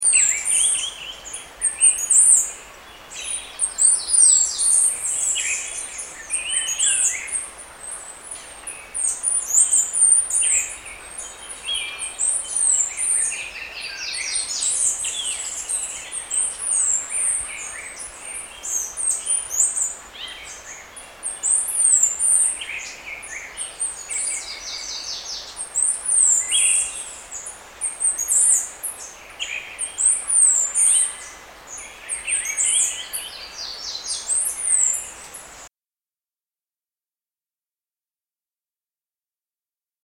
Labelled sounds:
Common Bush Tanager (Chlorospingus flavopectus)
- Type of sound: song
- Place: Mexico, Chiapas El Triunfo
- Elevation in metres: 1900
- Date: 2012-02-28